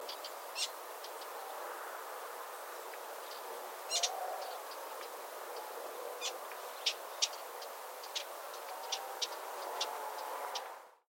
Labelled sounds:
Common Whitethroat (Curruca communis)
- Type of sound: call
- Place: Ried bei Kerzers, See, Fribourg, Switzerland
- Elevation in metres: 440
- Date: 2017-07-30 08:30
- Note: flight calls from 7 sec. ownards